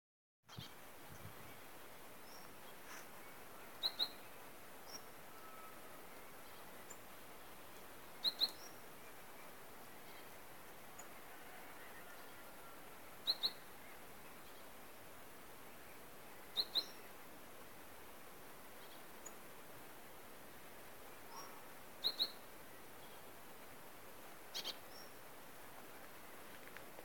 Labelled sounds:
Yellow-throated Euphonia (Euphonia hirundinacea)
- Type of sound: call
- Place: Parque Geoturístico El Limo, Metapán, Santa Ana, El Salvador
- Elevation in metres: 1200
- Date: 2016-04-30 16:30